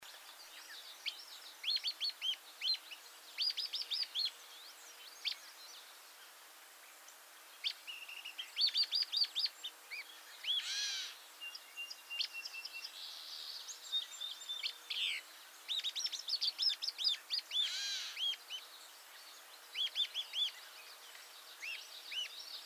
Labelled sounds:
Willow Flycatcher (Empidonax traillii)
- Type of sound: call
- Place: Limerick (near Linfield), Montgomery County, Pennsylvania, United States
- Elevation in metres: 40
- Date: 2016-07-03 08:00
- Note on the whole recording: Two closely interacting birds, both sang so presumably males